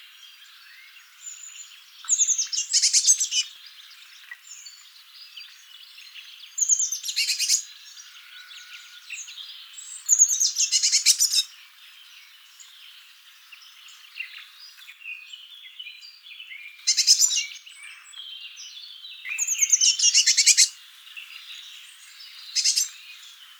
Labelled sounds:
Eurasian Blue Tit (Cyanistes caeruleus)
- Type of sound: call
- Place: Massa Marittima, Provincia di Grosseto, Toscana, Italy
- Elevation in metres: 460
- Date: 2016-03-05 11:30